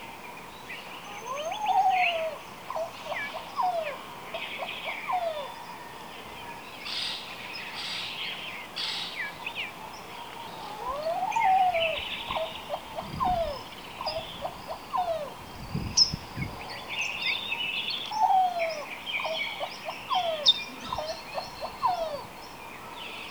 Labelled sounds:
Bare-eyed Pigeon (Patagioenas corensis)
- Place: Taratara, Venezuela
- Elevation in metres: 40
- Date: 2020-12-20 08:30